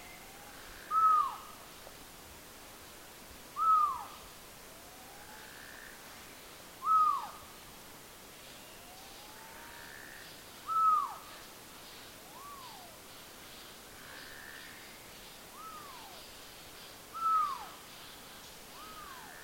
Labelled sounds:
Bar-tailed Trogon (Apaloderma vittatum)
- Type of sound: call